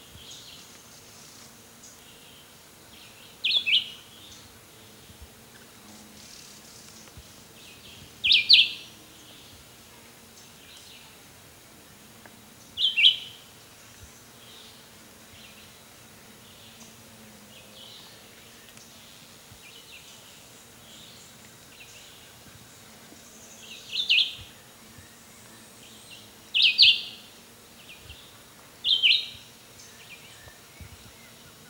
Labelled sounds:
Chivi Vireo (Vireo chivi)
- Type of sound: song